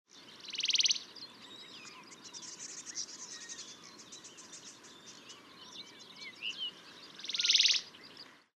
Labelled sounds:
Grey-backed Cisticola (Cisticola subruficapilla)
- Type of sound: song
- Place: West Coast NP, Langebaan, Western Cape, South Africa
- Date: 2017-09-25 08:00